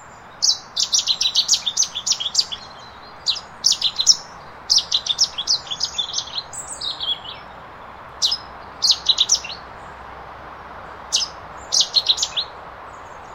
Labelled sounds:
Cetti's Warbler (Cettia cetti)
- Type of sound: song